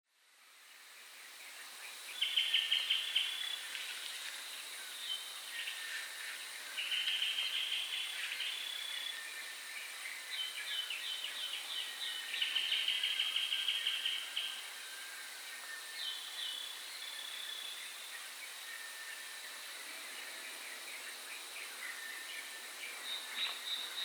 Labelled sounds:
Yellow-whiskered Greenbul (Eurillas latirostris)
- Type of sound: call
- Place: Ruhija, Bwindi Impenetrable Forest, Kisoro, Western Region, Uganda
- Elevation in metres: 2400
- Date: 2015-02-26 08:22